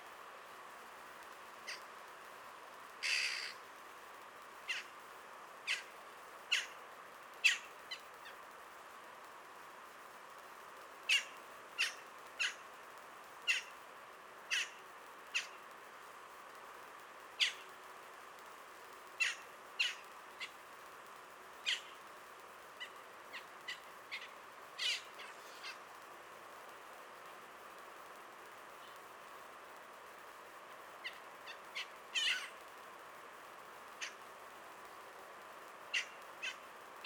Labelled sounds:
Western Jackdaw (Coloeus monedula)
- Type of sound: call